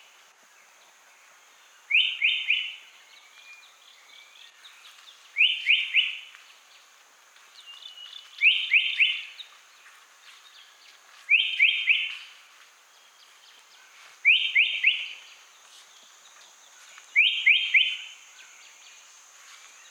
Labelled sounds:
Dusky Long-tailed Cuckoo (Cercococcyx mechowi)